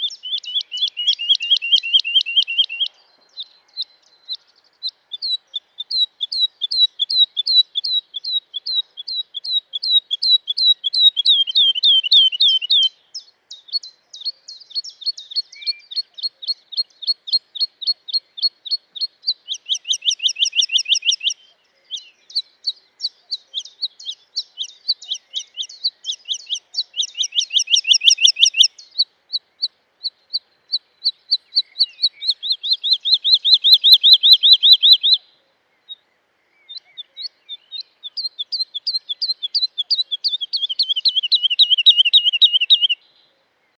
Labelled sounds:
Woodlark (Lullula arborea)
- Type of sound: song